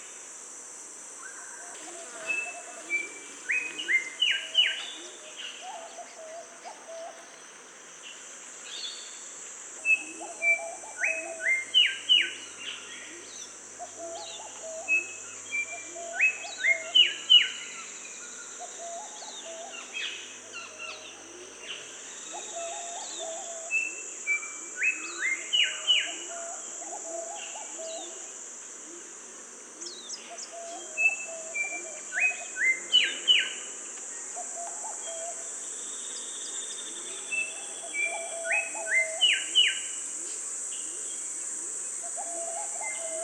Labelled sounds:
Grey Whistler (Pachycephala simplex)
- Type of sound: song